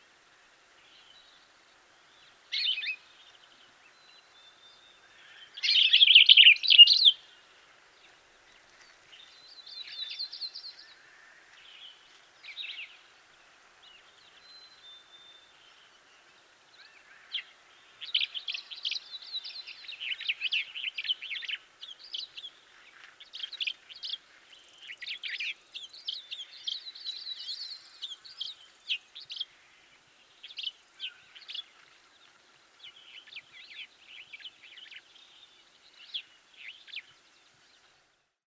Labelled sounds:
Cassin's Finch (Haemorhous cassinii)